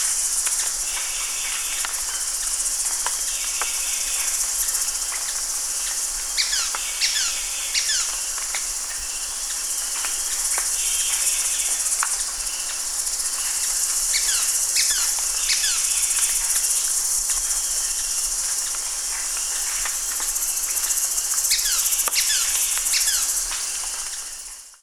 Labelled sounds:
Slaty-capped Flycatcher (Leptopogon superciliaris)
- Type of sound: song